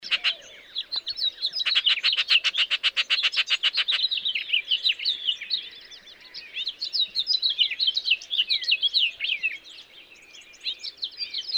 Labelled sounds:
Bullock's Oriole (Icterus bullockii)
- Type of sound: call, dawn song
- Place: Portal, Arizona, United States
- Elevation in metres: 1400
- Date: 2015-05-23 05:01
- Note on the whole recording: Individual No 2 (adult male), 2nd recording, adult male counter-singing, mostly counter-rattling, to No 1 from short mesquites; some more typical dawn song after 1:50 and 2:02, but loud House Finches